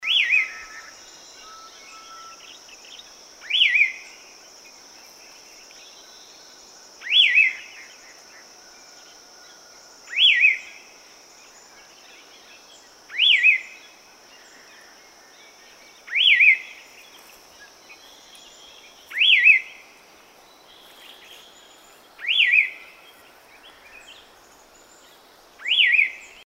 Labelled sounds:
Chestnut-crowned Laughingthrush (Trochalopteron erythrocephalum)
- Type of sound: song
- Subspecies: nigrimentum
- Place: Zhemgang, Bhutan
- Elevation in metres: 1900
- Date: 2012-11-10 14:30
- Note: A skulking bird sticking to heavy understory of a large Rhododendron. After playback of XC114864